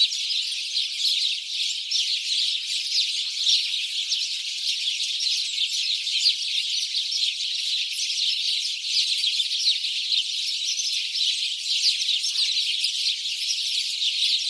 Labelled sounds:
House Sparrow (Passer domesticus)
- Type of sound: song